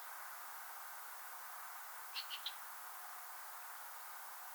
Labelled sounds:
Ring Ouzel (Turdus torquatus)
- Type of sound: flight call
- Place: Ida Gerhard, Netherlands
- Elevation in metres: 10
- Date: 2021-10-13 06:19